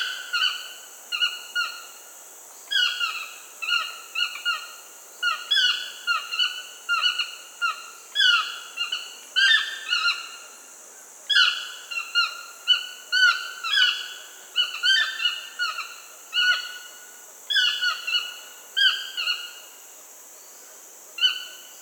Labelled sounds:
Yellow-throated Toucan (Ramphastos ambiguus)
- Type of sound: song